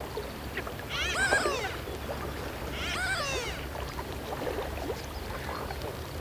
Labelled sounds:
Common Pochard (Aythya ferina)
- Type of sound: call
- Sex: male
- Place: Northumberland, England, United Kingdom
- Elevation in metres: 190
- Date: 2000-09-30 07:00
- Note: courtship call male